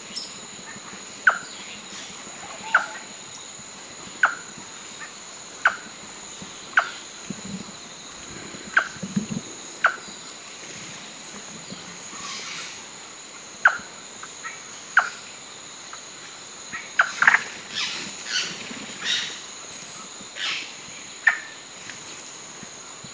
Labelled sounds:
Black-headed Trogon (Trogon melanocephalus)
- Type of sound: call